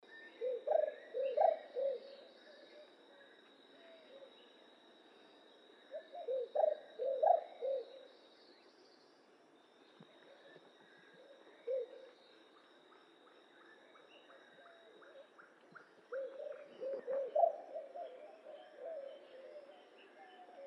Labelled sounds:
Russet-crowned Motmot (Momotus mexicanus)
- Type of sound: call
- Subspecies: vanrossemi
- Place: Parque La Colorada, Álamos, Sonora, Mexico
- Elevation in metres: 400
- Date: 2018-07-25 05:12